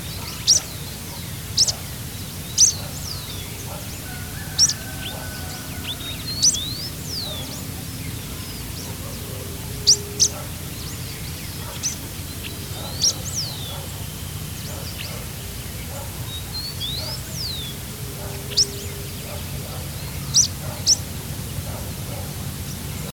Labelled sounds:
Yungas Sparrow (Rhynchospiza dabbenei)
- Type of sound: call